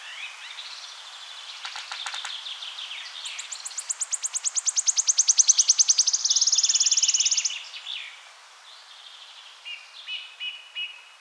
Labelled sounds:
Wood Warbler (Phylloscopus sibilatrix)
- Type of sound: song